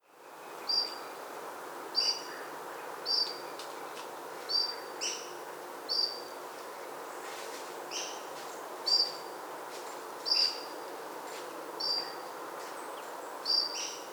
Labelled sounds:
Dunnock (Prunella modularis)
- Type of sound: call
- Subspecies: obscura
- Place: Naharkhoran trail, Gorgan, Golestan Province, Iran
- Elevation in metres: 650
- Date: 2019-11-22 10:20
- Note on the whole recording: Same bird as XC512728. High-pass filtered (2000Hz, 6dB)